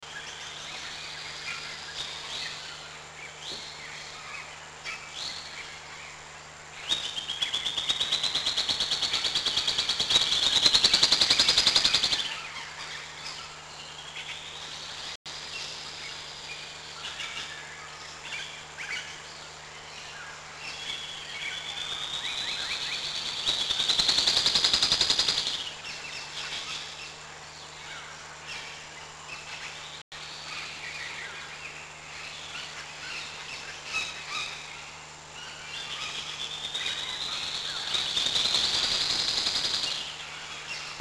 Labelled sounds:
Silvered Antbird (Sclateria naevia)
- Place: Delta Orinoco Cano Guacajara Abujene Camp, Venezuela
- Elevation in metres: 5
- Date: 2011-02-12